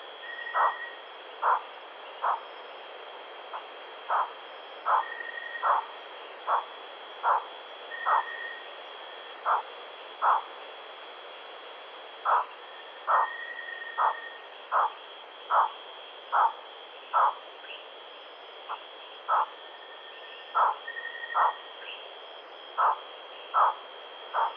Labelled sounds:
Cebu Hawk-Owl (Ninox rumseyi)
- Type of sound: call